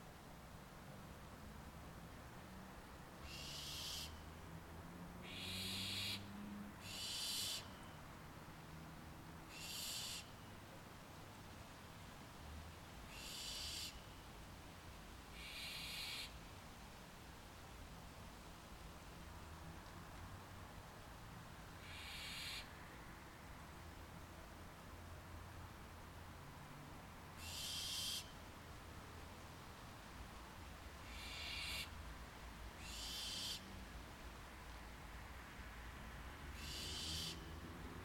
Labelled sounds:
Western Barn Owl (Tyto alba)
- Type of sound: begging call, hatchling or nestling
- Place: Leszno (near Lipno), Leszno, Wielkopolskie, Poland
- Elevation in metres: 100
- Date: 2021-10-31 02:24